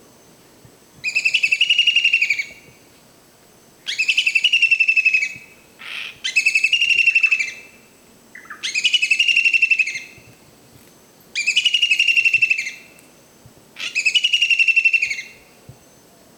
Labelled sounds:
White-throated Kingfisher (Halcyon smyrnensis)
- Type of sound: song